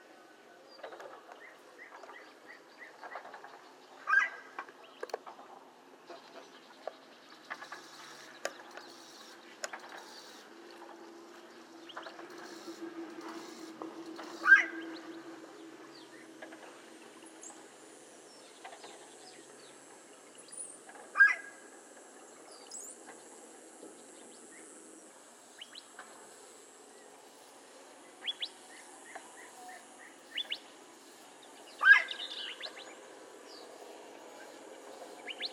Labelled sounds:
Elegant Quail (Callipepla douglasii)